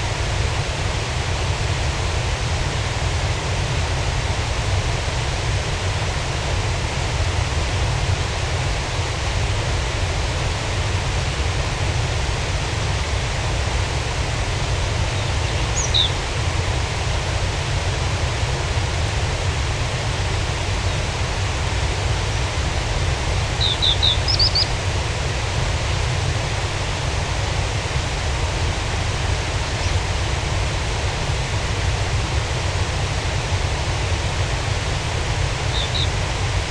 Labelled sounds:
Common Redstart (Phoenicurus phoenicurus)
- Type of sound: imitation, song, mimicry/imitation
- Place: Ammarnäs, Lappland, Sweden
- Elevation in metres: 420
- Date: 2019-06-14 04:13